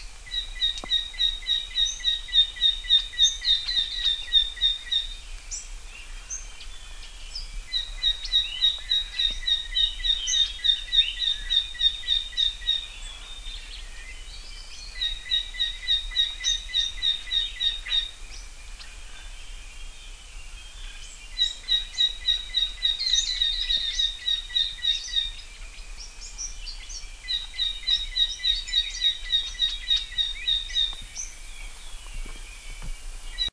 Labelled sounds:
Rwenzori Apalis (Oreolais ruwenzorii)
- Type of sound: song